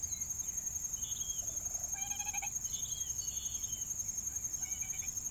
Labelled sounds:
Lesser Nighthawk (Chordeiles acutipennis)
- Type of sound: call
- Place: Savane Marivat, Tonate-Macouria, French Guiana
- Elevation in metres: 10
- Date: 2020-12-23 20:00